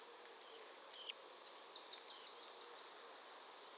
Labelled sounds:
Tree Pipit (Anthus trivialis)
- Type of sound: flight call
- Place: Rochefort-en-Yvelines, Yvelines, Île-de-France, France
- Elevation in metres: 110
- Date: 2020-08-08 06:00